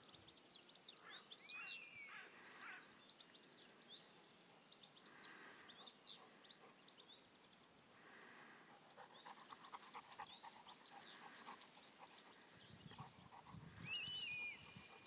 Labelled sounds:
European Honey Buzzard (Pernis apivorus)